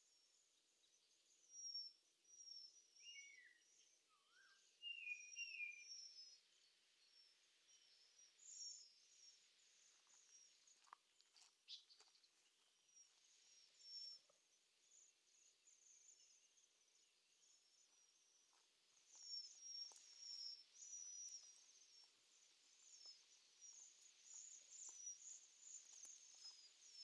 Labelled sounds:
Japanese Waxwing (Bombycilla japonica)
- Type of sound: call